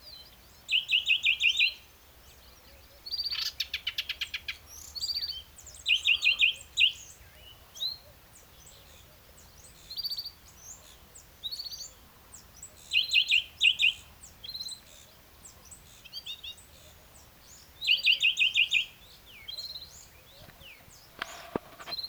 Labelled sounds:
Ashy Tit (Melaniparus cinerascens)
- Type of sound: call